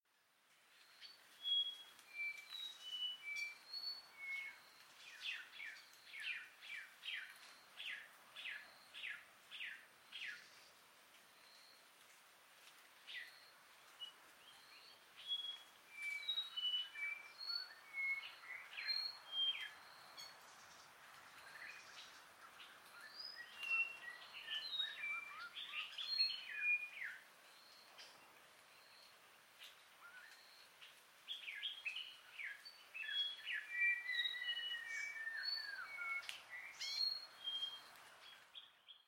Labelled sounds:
Brown-throated Wattle-eye (Platysteira cyanea)
- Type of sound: song
- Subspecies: cyanea
- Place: Libassa Ecolodge, Margibi, Liberia
- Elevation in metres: 10
- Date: 2015-05-31 10:30